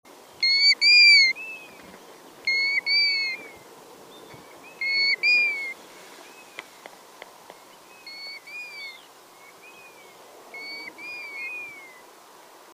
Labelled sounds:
European Golden Plover (Pluvialis apricaria)
- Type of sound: song
- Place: Gardur, Iceland
- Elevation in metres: 10
- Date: 2010-06-11 9:00